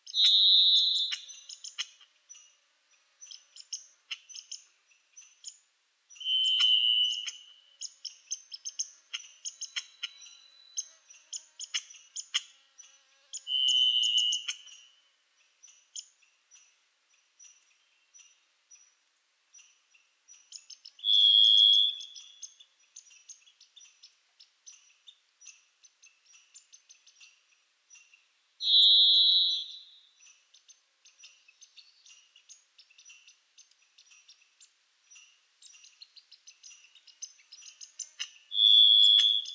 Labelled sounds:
Varied Thrush (Ixoreus naevius)
- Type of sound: song